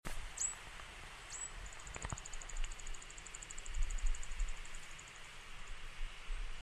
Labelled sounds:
Yellow-crowned Bishop (Euplectes afer)
- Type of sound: song
- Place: Salreu, Estarreja, Aveiro, Portugal
- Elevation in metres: 10
- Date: 2016-09-10 17:50